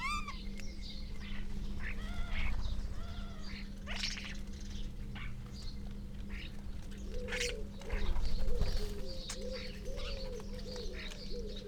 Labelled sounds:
Common Starling (Sturnus vulgaris)